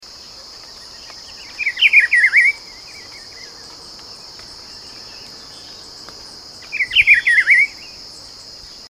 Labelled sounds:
Rufous-browed Peppershrike (Cyclarhis gujanensis)
- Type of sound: Song
- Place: Brazil Entre Rios, Bahia., Brazil
- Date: 2010-06-25 5:47